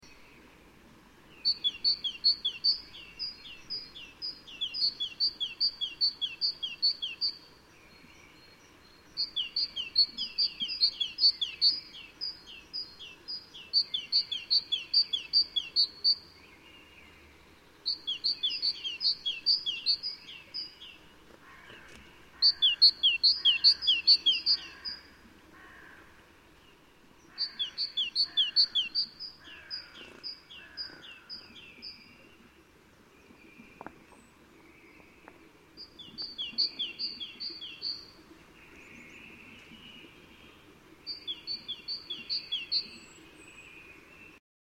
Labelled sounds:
Great Tit (Parus major)
- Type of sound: song
- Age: adult
- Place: Évosges, Ain, Auvergne-Rhône-Alpes, France
- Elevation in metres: 900
- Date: 2020-02-22 10:00